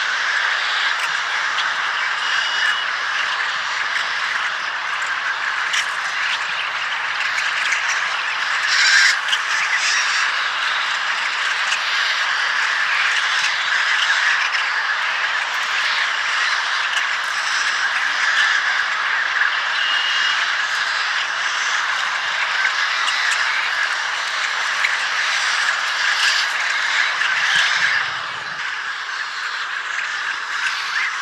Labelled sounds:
Yellow-headed Blackbird (Xanthocephalus xanthocephalus)
- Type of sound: call